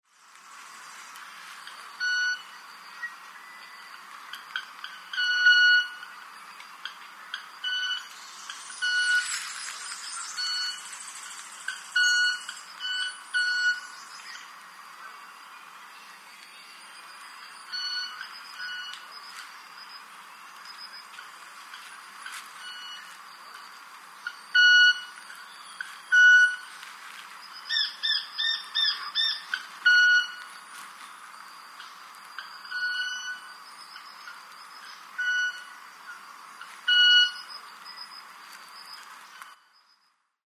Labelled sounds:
Club-winged Manakin (Machaeropterus deliciosus)
- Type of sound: call, song
- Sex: male
- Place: Reserva Las Tangaras, Mindo, Pichincha, Ecuador
- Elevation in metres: 1400
- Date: 2013-12-17 08:44
- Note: Two (three?) males vocalizing at the lek. Habitat: old pasture, second growth